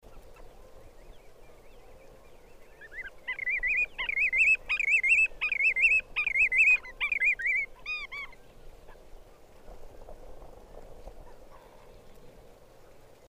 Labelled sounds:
Willet (Tringa semipalmata)
- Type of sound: song
- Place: Delmarva Peninsula (near Chincoteague), Accomack County, Virginia, United States
- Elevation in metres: 0
- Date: 2021-05-07 08:11